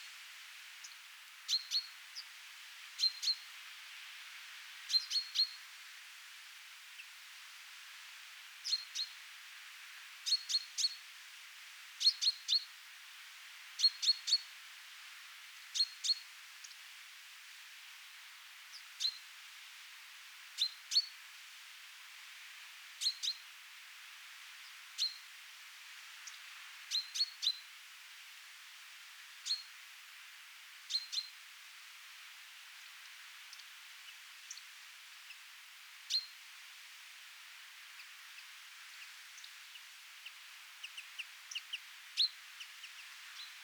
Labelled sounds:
Common Chaffinch (Fringilla coelebs)
- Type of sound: call